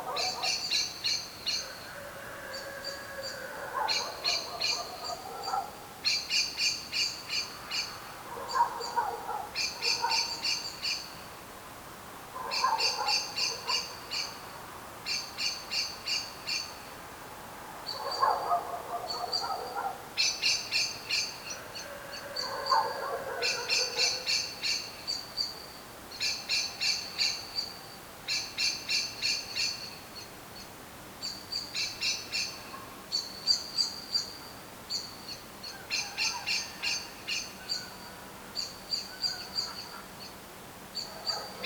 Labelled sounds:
Common Blackbird (Turdus merula)
- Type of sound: alarm call